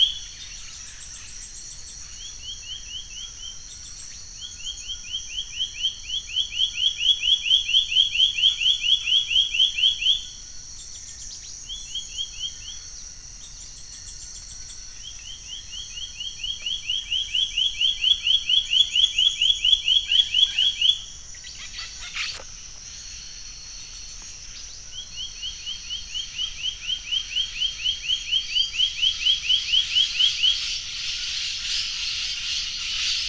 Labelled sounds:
Grey-chested Greenlet (Hylophilus semicinereus)
- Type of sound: song